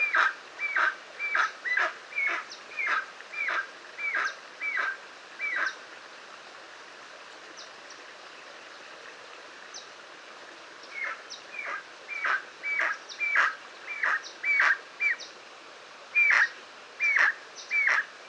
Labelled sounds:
Red-faced Guan (Penelope dabbenei)